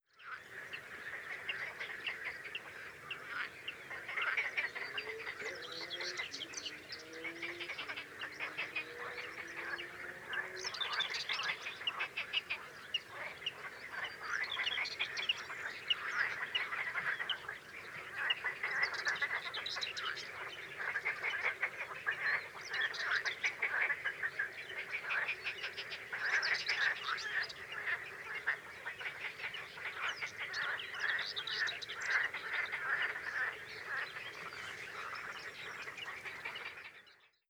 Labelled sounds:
Water Rail (Rallus aquaticus)
- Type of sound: call
- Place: Breuil-Magné, Charente-Maritime, Nouvelle-Aquitaine, France
- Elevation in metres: 0
- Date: 2024-04-07 13:25